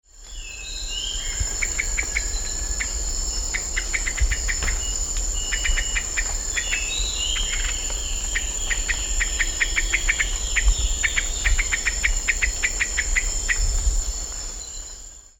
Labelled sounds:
White-breasted Wood Wren (Henicorhina leucosticta)
- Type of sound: alarm call, song
- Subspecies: inornata
- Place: Esmeraldas: Playa de Oro, village and vicinity, Río Santiago, Ecuador
- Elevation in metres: 70
- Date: 1996-03-07